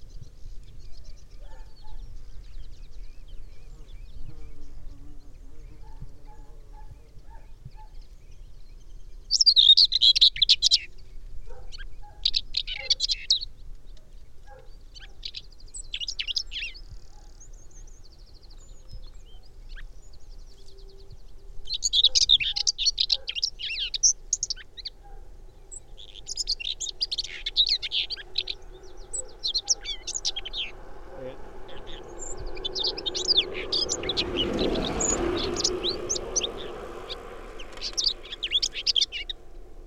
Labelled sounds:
Common Whitethroat (Curruca communis)